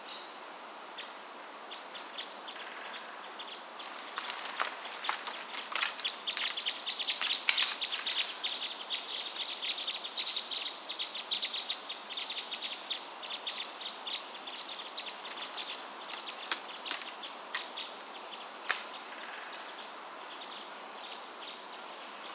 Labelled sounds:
Red Crossbill (Loxia curvirostra)
- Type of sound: flight call
- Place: Dunes of Texel National Park (near Den Burg), Texel, North Holland, Netherlands
- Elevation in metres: 10
- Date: 2013-11-17 11:00
- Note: type C